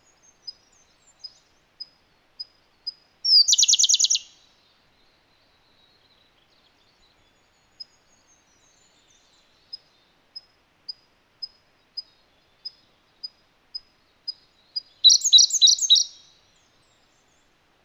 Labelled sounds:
Siberian Blue Robin (Larvivora cyane)
- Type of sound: song